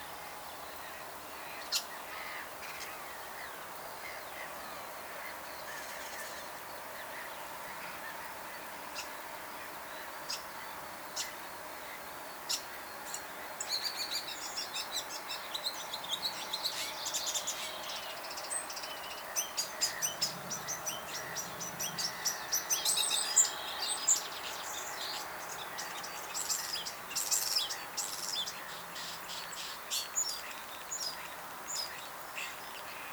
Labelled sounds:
Common Starling (Sturnus vulgaris)